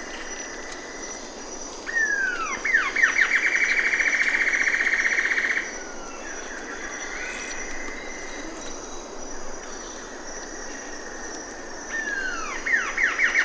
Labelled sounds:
Common Paradise Kingfisher (Tanysiptera galatea)
- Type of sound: song